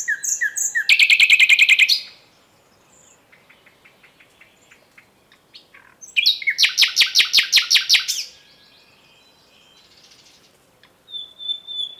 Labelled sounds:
Common Nightingale (Luscinia megarhynchos)
- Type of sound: song